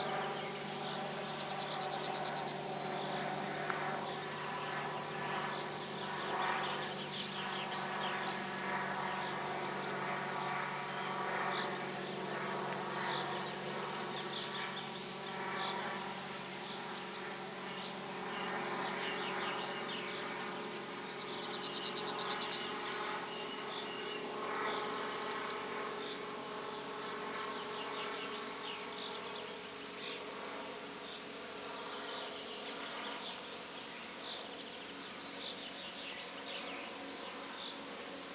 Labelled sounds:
Yellowhammer (Emberiza citrinella)
- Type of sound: song
- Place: Rudník, Trutnov District, Hradec Králové Region, Czech Republic
- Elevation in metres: 750
- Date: 2015-05-28 20:00